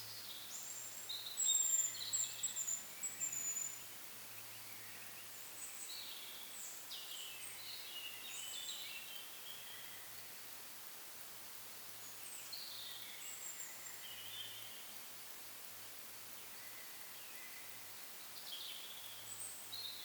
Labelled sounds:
Hazel Grouse (Tetrastes bonasia)
- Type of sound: song
- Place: Grande-Rivière Château, Jura, Bourgogne-Franche-Comté, France
- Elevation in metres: 1100
- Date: 2021-03-31 06:30